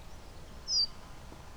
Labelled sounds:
Dunnock (Prunella modularis)
- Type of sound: call
- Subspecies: mabbotti
- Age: adult
- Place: O Baixo Miño (near A Estibada), Pontevedra, Galicia, Spain
- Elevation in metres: 650
- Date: 2024-03-19 13:00